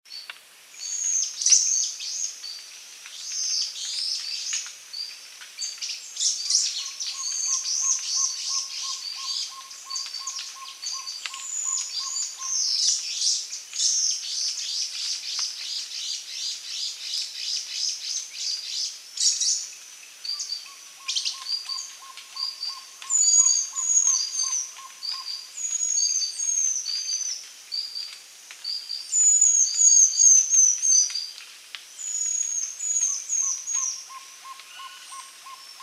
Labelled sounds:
White-eyed Stipplethroat (Epinecrophylla leucophthalma)
- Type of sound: call, song
- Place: Igarapé São José, Parque Nacional da Amazônia, Itaituba, Pará, Brazil
- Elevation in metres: 45
- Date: 2012-08-03 8:15
- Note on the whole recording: DCB 659-20, natural and after play-back